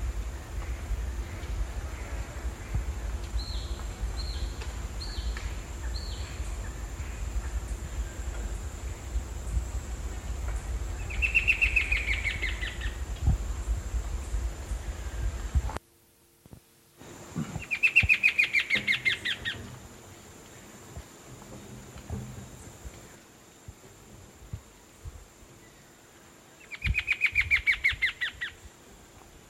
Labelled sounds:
Todd's Antwren (Herpsilochmus stictocephalus)
- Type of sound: song